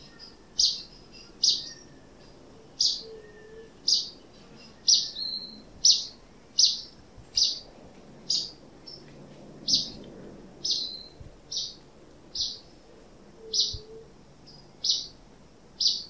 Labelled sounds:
Yellow-bellied Flycatcher (Empidonax flaviventris)
- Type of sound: call
- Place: Quintana Roo, Coba Ruins, Mexico
- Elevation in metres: 20
- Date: 2019-02-10 09:45
- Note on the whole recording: also interested in background calls